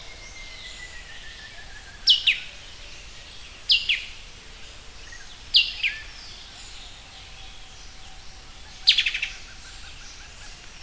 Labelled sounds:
Black-throated Shrike-Tanager (Lanio aurantius)
- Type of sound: call
- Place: Bonampak, Chiapas, Mexico
- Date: 2003-04-10 09:00
- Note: ID certainty 100%. (Archiv. tape 163 side B track 30 seq. A)